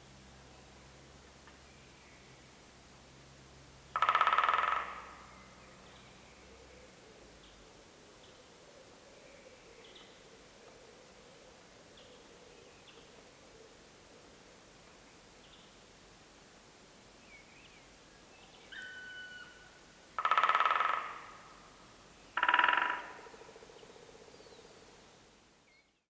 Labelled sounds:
Great Spotted Woodpecker (Dendrocopos major)
- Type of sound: drumming